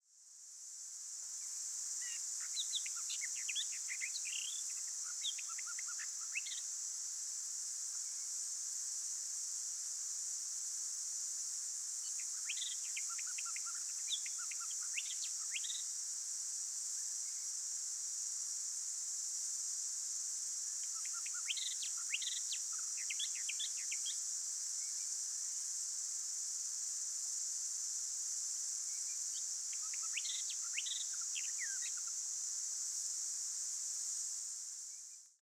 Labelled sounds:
Eastern Orphean Warbler (Curruca crassirostris)
- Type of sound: song
- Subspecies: jerdoni
- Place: Miron Camp, Dashmandy, Балҷувон, Вилояти Хатлон, Tajikistan
- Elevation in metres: 2400
- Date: 2022-06-14 07:00